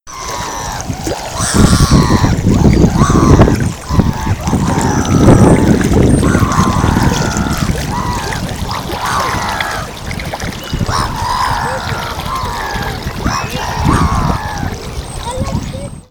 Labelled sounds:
Black-headed Gull (Chroicocephalus ridibundus)
- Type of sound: call
- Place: Kensington Garden, London, England, United Kingdom
- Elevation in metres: 30
- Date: 2012-09-16 11:00